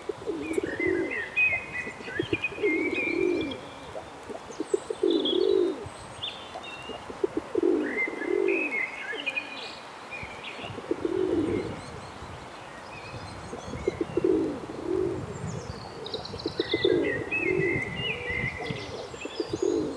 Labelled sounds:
Rock Dove (Columba livia)
- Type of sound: call